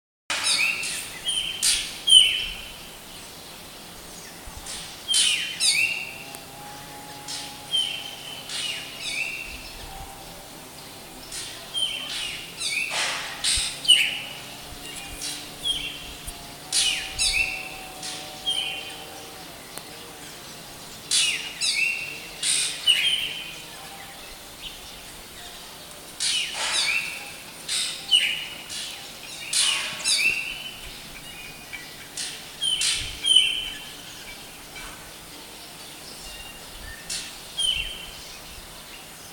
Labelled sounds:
Black Drongo (Dicrurus macrocercus)
- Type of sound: song
- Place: Taiwan (near Jiji), Nantou County, Taiwan Province, Taiwan
- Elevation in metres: 260
- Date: 2021-11-10 16:00